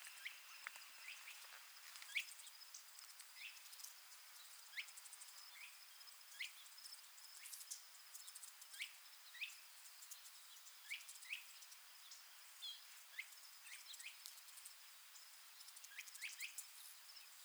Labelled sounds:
Brown-crested Flycatcher (Myiarchus tyrannulus)
- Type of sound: call